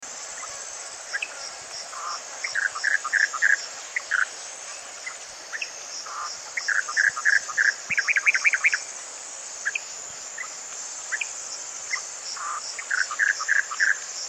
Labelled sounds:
Greater Swamp Warbler (Acrocephalus rufescens)
- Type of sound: song
- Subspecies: ansorgei
- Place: Mahango Game Park, Namibia
- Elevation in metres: 1000
- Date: 2009-11-21 7:39